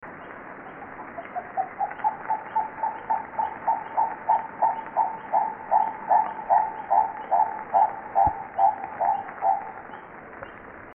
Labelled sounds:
Purple-crested Turaco (Gallirex porphyreolophus)
- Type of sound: song
- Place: Dlinza Forest Nature Reserve, Kwazulu-Natal, South Africa
- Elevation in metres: 550
- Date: 2018-12-28 06:53